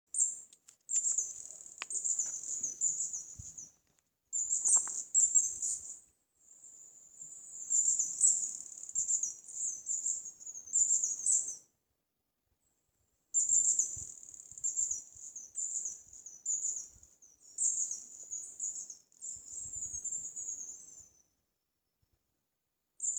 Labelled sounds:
Green-backed Firecrown (Sephanoides sephaniodes)
- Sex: male
- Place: Juan Fernández, Valparaiso, Región de Valparaíso, Chile
- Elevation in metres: 460
- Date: 2016-02-28 09:30